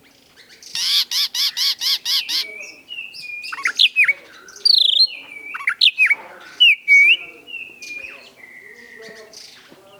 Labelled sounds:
Spotted Palm Thrush (Cichladusa guttata)
- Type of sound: song
- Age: adult
- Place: Kimana, Loitokitok, Kajiado County, Kenya
- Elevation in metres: 1200
- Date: 2023-06-18 07:00